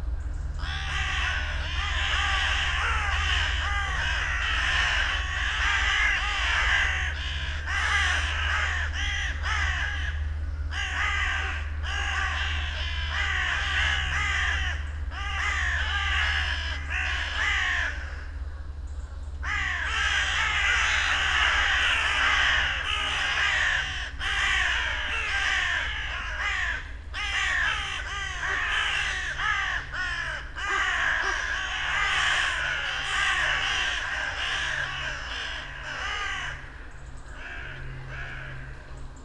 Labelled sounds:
Carrion Crow (Corvus corone)